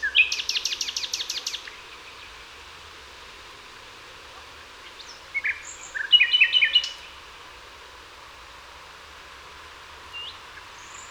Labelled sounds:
Common Nightingale (Luscinia megarhynchos)
- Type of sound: song